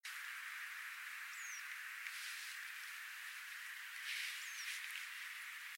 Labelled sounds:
Red-throated Pipit (Anthus cervinus)
- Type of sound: flight call
- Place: Aeroklub Śląski (near Katowice), Katowice, śląskie, Poland
- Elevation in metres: 280
- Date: 2018-10-14 09:00
- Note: Bird flying over airport. ZOOM H1